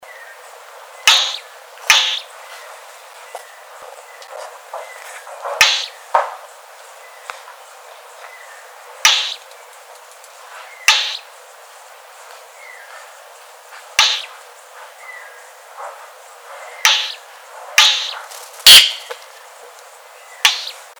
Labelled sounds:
Inca Jay (Cyanocorax yncas)
- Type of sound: call
- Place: Cabañas San Isidro, Cosanga, Napo, Ecuador
- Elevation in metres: 2130
- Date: 2009-07-11 12:05